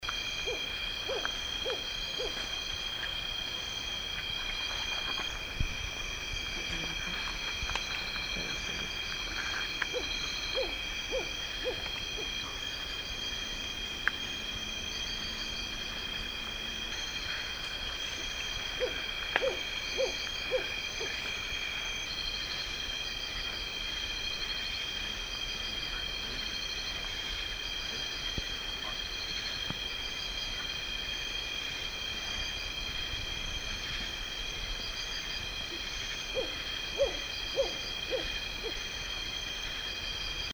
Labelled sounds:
Mottled Owl (Strix virgata)
- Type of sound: song
- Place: Rancho Cielito, Tamaulipas, Mexico
- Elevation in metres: 140
- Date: 1989-08-09